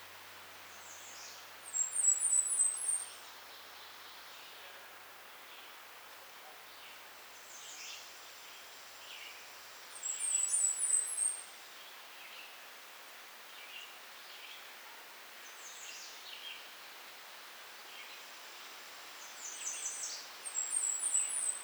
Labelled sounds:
Blackburnian Warbler (Setophaga fusca)
- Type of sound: song